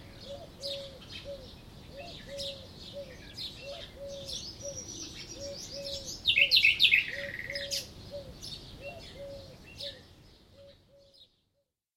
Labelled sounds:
Common Nightingale (Luscinia megarhynchos)
- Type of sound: song